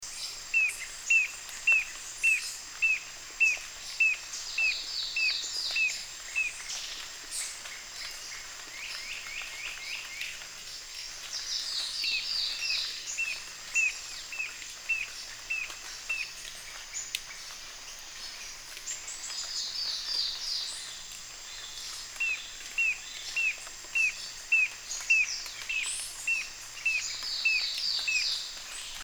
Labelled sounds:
Yellow-throated Antwren (Myrmotherula ambigua)
- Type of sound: song
- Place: Mitu, Vaupes, Colombia
- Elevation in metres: 190
- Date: 2011-06-08 09:00
- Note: natural vocalization; different individual than in XC81413